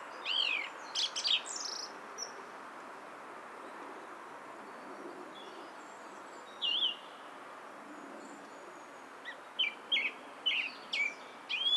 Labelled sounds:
Song Thrush (Turdus philomelos)
- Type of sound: song